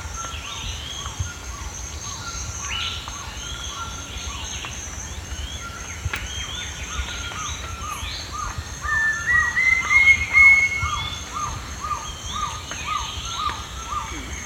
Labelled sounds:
Ringed Woodpecker (Celeus torquatus)
- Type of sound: song